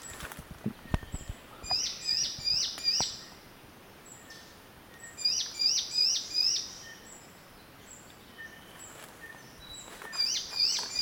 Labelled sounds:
Red-capped Forest Warbler (Artisornis metopias)
- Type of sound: call
- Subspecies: altus
- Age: adult
- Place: Uluguru Mts. Above Tegetero Mission, Tanzania
- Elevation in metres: 1400
- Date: 2015-09-11 08:00
- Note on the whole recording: ssp according to HBW Checklist